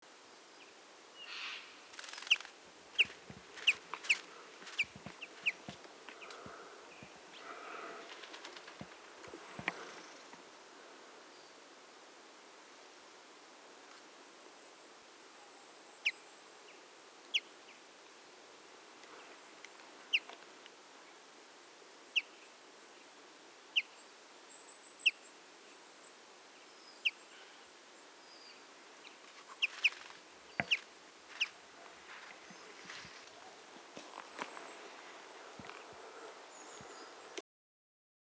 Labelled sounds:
Common Chaffinch (Fringilla coelebs)
- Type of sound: flight call
- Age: adult
- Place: Val-Maravel, Drôme, Auvergne-Rhône-Alpes, France
- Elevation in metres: 1400
- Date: 2019-11-01 11:00